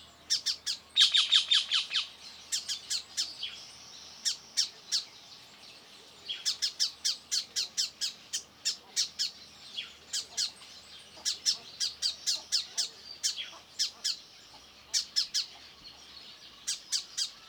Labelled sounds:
Beautiful Sunbird (Cinnyris pulchellus)
- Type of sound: song